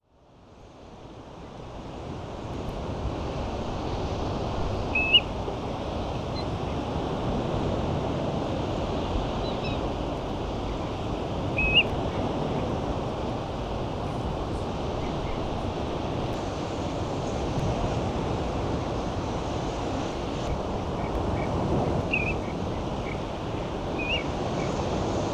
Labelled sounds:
Common Ringed Plover (Charadrius hiaticula)
- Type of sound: call, song
- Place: Cassano All’Ionio, Province of Cosenza, Calabria, Italy
- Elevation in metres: 0
- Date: 2022-04-24 12:34